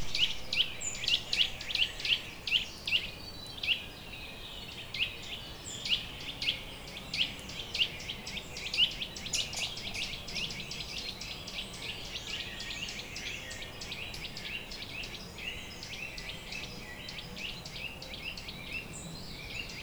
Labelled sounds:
Eurasian Nuthatch (Sitta europaea)
- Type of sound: call
- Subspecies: caesia
- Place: Szokolya, Vác District, Pest County, Hungary
- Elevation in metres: 300
- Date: 2013-06-15 06:20
- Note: Not modified. Mature deciduous forest. No exact coordinates